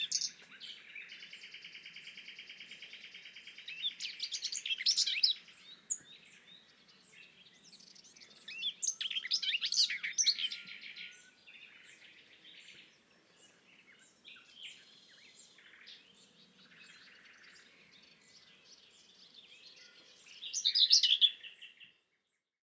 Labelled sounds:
Common Whitethroat (Curruca communis)
- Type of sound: song